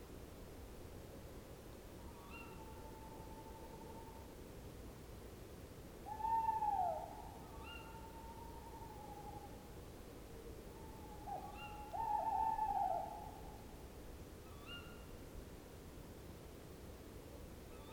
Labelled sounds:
Tawny Owl (Strix aluco)